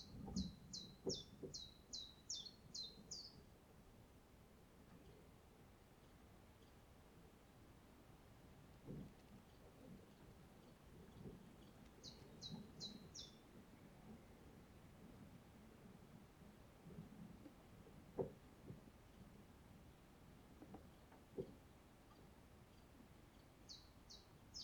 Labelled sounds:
Common Chiffchaff (Phylloscopus collybita)